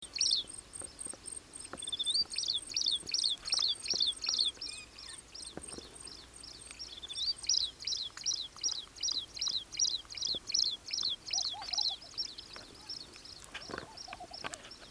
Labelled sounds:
Rufous-fronted Prinia (Prinia buchanani)
- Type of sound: song
- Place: saldi pond amreli gujarat india, India
- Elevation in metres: 1
- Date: 2010-01-01